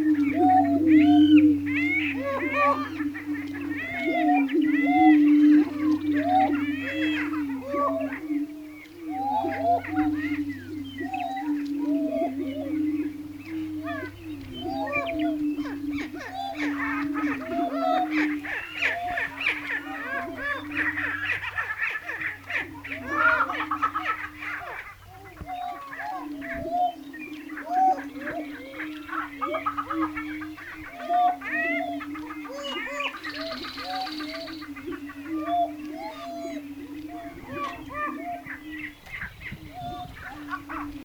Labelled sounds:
Greater Prairie Chicken (Tympanuchus cupido)